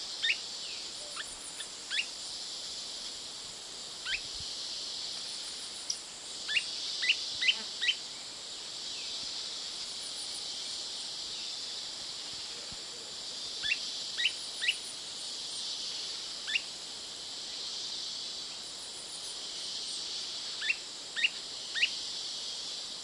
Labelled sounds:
Yellow Tyrannulet (Capsiempis flaveola)
- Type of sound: call